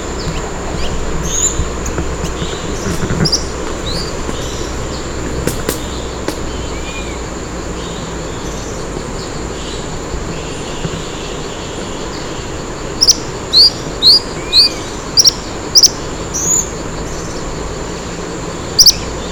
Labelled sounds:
Scaly-breasted Hummingbird (Phaeochroa cuvierii)
- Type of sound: song